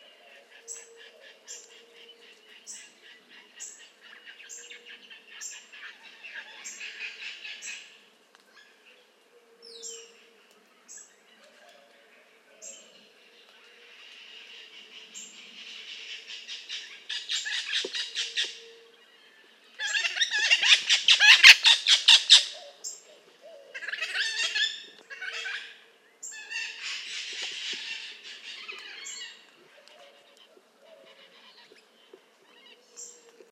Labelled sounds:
White-fronted Amazon (Amazona albifrons)
- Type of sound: call